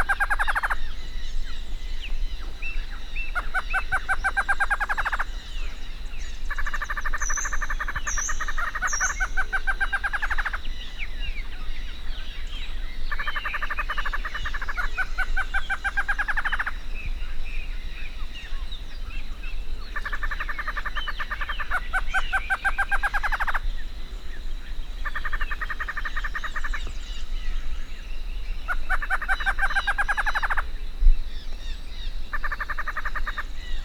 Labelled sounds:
Planalto Slaty Antshrike (Thamnophilus pelzelni)